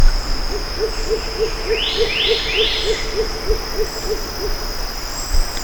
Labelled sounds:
Sula Fruit Dove (Ptilinopus mangoliensis)
- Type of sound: call
- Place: North Taliabu, Kepulauan Sula, North Maluku, Indonesia
- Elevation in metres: 500
- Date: 2013-12-14 14:00
- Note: Slight noise removal. Same as XC176923